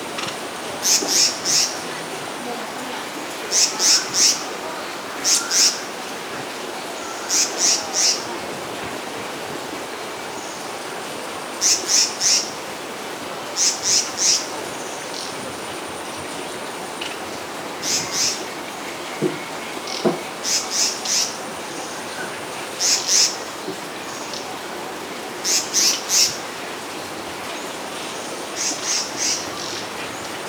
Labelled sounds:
Blyth's Paradise Flycatcher (Terpsiphone affinis)
- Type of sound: call
- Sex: female
- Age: adult
- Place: eBird hotspot: Rama IX Park (Suan Luang Rama IX), Thailand
- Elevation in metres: 0
- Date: 2024-02-25 16:00